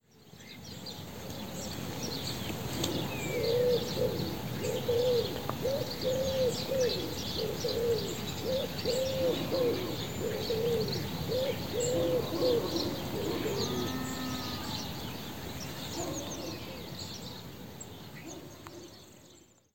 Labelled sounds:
Common Wood Pigeon (Columba palumbus)
- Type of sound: song
- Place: Soto del Real, Spain
- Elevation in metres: 950
- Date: 2020-02-16 09:25